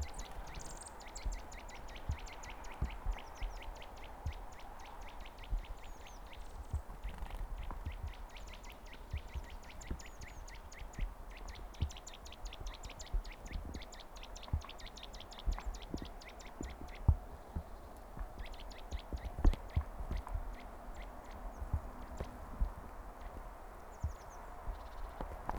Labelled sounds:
Eurasian Nuthatch (Sitta europaea)
- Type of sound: call